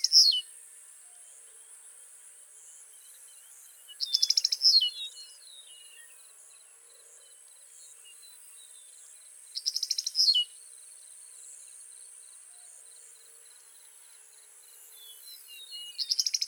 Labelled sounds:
Eastern Meadowlark (Sturnella magna)